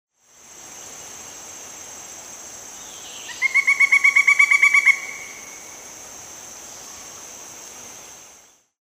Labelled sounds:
Pileated Woodpecker (Dryocopus pileatus)
- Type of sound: call
- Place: Club Road, Ridgeland, Jasper County, South Carolina, United States
- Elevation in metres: 30
- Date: 2016-07-04 08:26